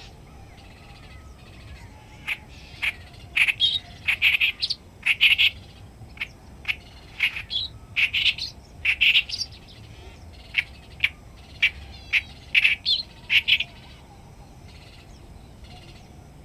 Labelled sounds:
Clamorous Reed Warbler (Acrocephalus stentoreus)
- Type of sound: call